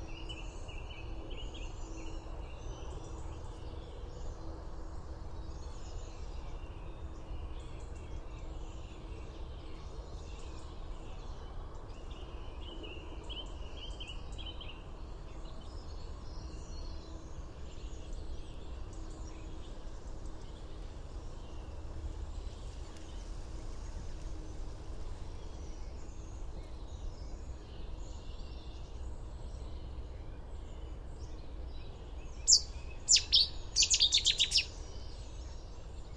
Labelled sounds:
Cetti's Warbler (Cettia cetti)
- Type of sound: song